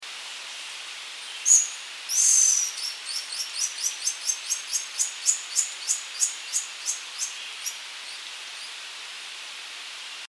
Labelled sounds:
Black-streaked Puffbird (Malacoptila fulvogularis)
- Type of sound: song
- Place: Rio Bombuscaro area, Podocarpus NP, Zamora Chinchipe, Ecuador
- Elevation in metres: 1300
- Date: 2018-04-03